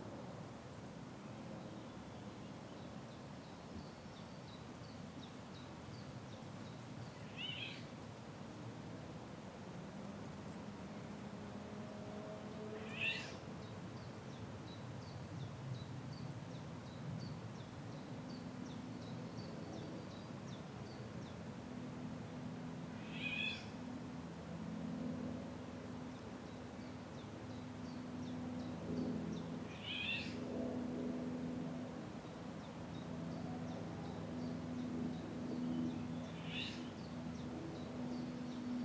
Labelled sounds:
Eurasian Golden Oriole (Oriolus oriolus)
- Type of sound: call